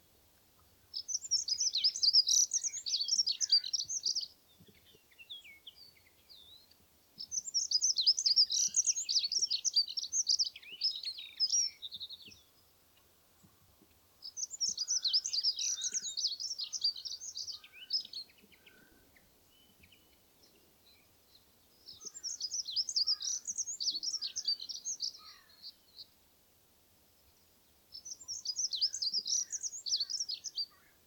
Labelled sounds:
Dunnock (Prunella modularis)
- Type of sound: song
- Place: Tjele, Viborg Municipality, Central Denmark Region, Denmark
- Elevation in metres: 40
- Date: 2021-04-03 09:15